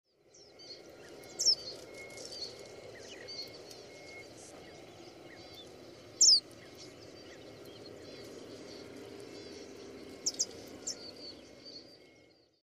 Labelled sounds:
Star Finch (Bathilda ruficauda)
- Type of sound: call
- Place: Sewage Treatment Plant, Exmouth, Australia
- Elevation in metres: 5
- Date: 2012-05-22 07:58
- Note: Calls of a flock at waterhole. Recording equipment: Telinga Pro 7 Stereo Dat mic, sound devices 702